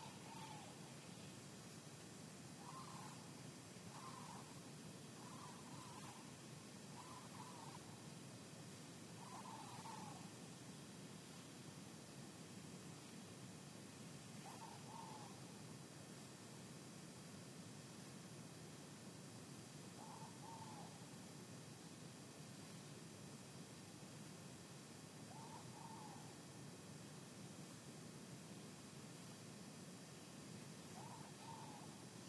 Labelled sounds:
Ivory-breasted Pitta (Pitta maxima)
- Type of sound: song